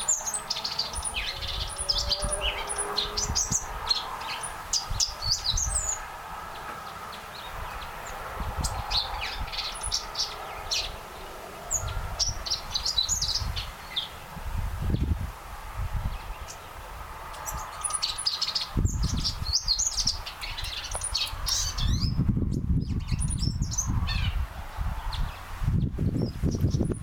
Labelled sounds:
White-bellied Sunbird (Cinnyris talatala)